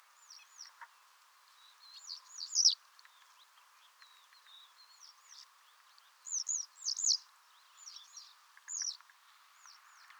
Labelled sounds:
Western Yellow Wagtail (Motacilla flava)
- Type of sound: call
- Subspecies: feldegg
- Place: Lesbos, North Aegean Region, Decentralized Administration of the Aegean, Greece
- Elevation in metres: 0
- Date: 2021-06-26 09:30